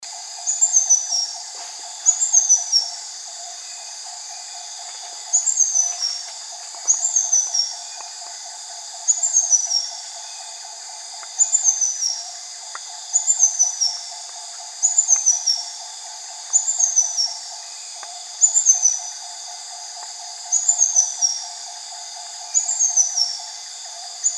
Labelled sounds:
Temminck's Sunbird (Aethopyga temminckii)
- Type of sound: song
- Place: Bakalalan-Bario Rd, Sarawak, Indonesia
- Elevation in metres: 1500
- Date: 2014-04-13 13:59